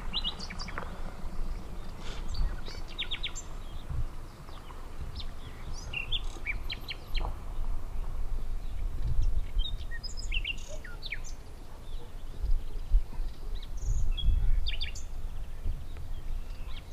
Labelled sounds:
Common Nightingale (Luscinia megarhynchos)
- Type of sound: song